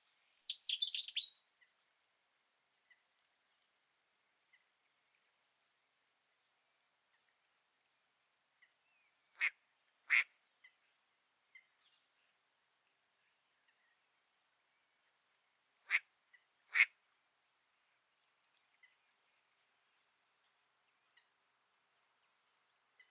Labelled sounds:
Mallard (Anas platyrhynchos)
- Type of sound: call